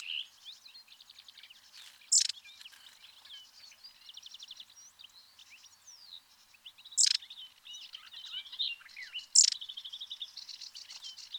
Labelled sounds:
Long-tailed Tit (Aegithalos caudatus)
- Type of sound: song